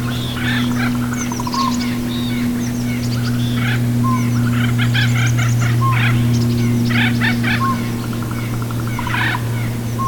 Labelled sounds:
Northern Pygmy Owl (Glaucidium californicum)
- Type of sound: call